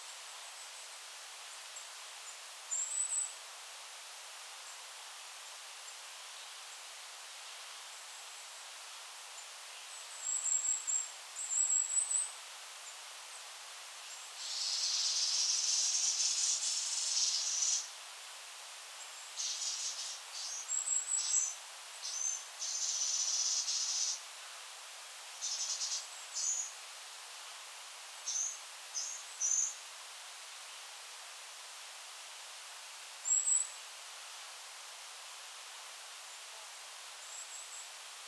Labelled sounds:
Goldcrest (Regulus regulus)